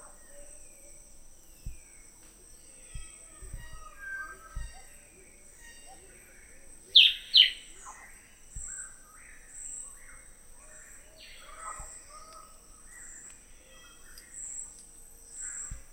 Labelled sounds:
Pale-billed Sicklebill (Drepanornis bruijnii)
- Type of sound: song